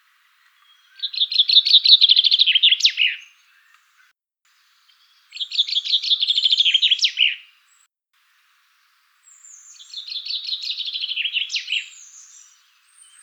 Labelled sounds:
Common Chaffinch (Fringilla coelebs)
- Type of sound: song
- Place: Magliano in Toscana, Provincia di Grosseto, Toscana, Italy
- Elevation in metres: 130
- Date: 2019-02-13 08:00